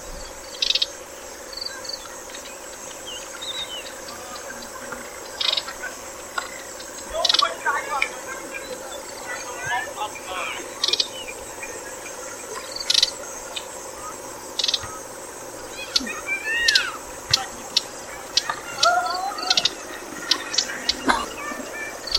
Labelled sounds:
Oriental Reed Warbler (Acrocephalus orientalis)
- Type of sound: call
- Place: Kratie, Cambodia
- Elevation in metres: 10
- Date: 2015-02-10 08:00